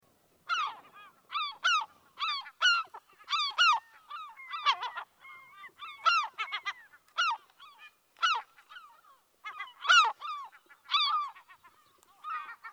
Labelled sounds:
European Herring Gull (Larus argentatus)
- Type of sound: alarm call
- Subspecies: argenteus
- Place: Dunes of Texel National Park (near Den Hoorn Texel), Texel, North Holland, Netherlands
- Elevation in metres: 10
- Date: 2013-05-03 12:00
- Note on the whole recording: Recording made in gull colony (dunes) with bird attacking recordist from the air during nest inspection for research. Other Herring Gulls in the background making alarm calls and long-calls. Some hiss reduction applied to recording